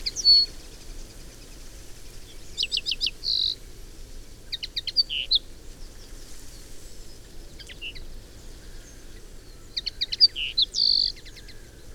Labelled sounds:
Common Linnet (Linaria cannabina)
- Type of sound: call, song
- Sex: male
- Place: Ryedale District (near Helperthorpe), North Yorkshire, England, United Kingdom
- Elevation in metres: 80
- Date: 2012-07-29 06:03
- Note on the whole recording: Linnet song and calls ... not filtered ... parabolic